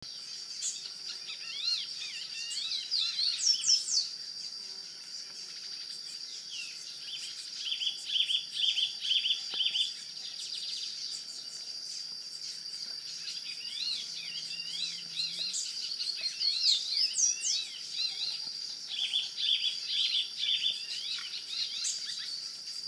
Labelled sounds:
Grey-eyed Greenlet (Hylophilus amaurocephalus)
- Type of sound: call, song
- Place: Caconde, São Paulo, Brazil
- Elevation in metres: 900
- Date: 2020-02-06 06:00
- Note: FCF 2796